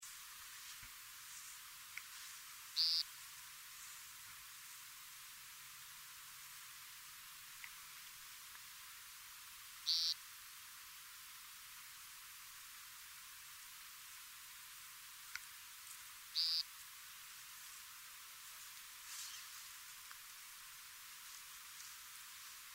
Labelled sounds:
American Woodcock (Scolopax minor)
- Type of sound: flight call, song
- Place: Raven Run, Fayette County, Kentucky, United States
- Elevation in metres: 280
- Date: 2015-03-28 19:00
- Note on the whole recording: Full circle song, with ground peent, flight twitter and final smacks down to the ground